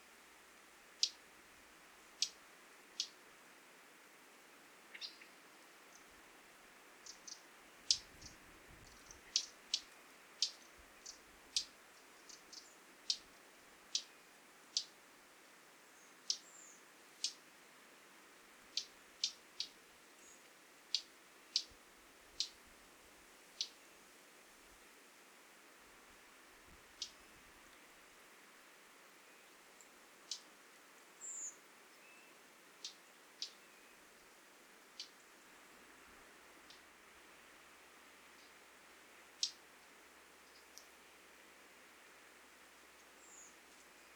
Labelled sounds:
Dusky Warbler (Phylloscopus fuscatus)
- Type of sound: call, flight call
- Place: Ouessant, Finistère, Bretagne, France
- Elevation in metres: 30
- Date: 2021-11-13 16:30